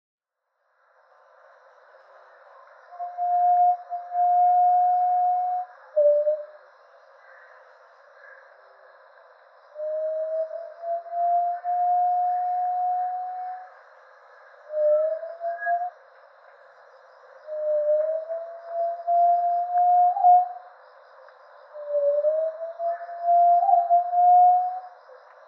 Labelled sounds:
Taiwan Green Pigeon (Treron formosae)
- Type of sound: song
- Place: Banna Park, Ishigaki-jima, Japan
- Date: 2015-05-26 6:30